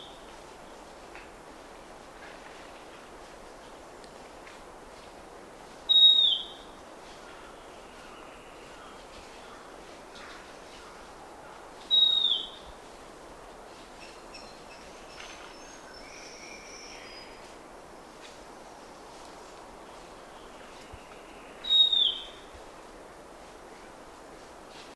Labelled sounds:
Long-billed Wren-Babbler (Napothera malacoptila)
- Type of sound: song